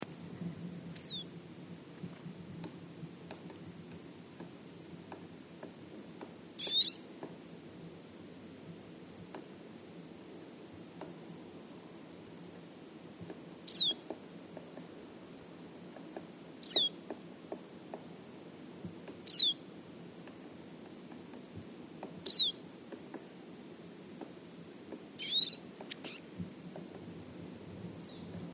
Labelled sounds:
Eurasian Siskin (Spinus spinus)
- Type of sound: call
- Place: Stawy w Starym Brusie, Poland
- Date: 2009-11-22 14:30
- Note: First and last note given by bird sitting on, and flying of tree top